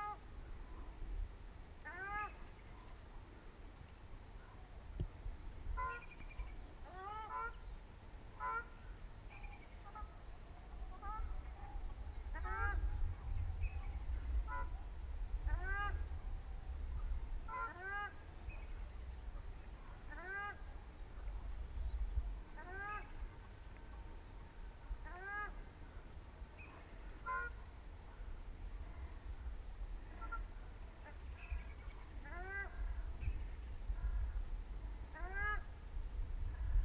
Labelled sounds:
Ruddy Shelduck (Tadorna ferruginea)
- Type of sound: duet